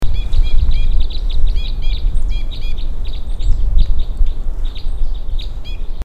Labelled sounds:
Two-barred Crossbill (Loxia leucoptera)
- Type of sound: call
- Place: Nietupa Kolonia, Gmina Krynki, Podlaskie Voivodeship, Poland
- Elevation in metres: 150
- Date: 2014-01-31 10:30